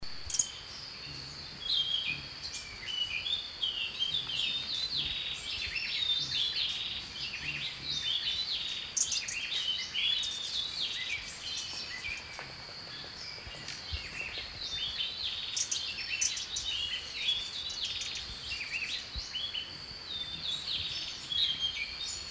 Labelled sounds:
Lesser Violetear (Colibri cyanotus)
- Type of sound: song
- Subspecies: cyanotus
- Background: Pheugopedius rutilus (song), Turdus flavipes (song)
- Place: Magdalena: San Lorenzo ridge, Sierra Nevada de Santa Marta, Colombia
- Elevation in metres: 1400
- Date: 2007-02-24 06:48
- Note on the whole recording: Edge of clearing in humid forest with coffee. Krabbe (2008) cut 1. Tape reference: A 517-532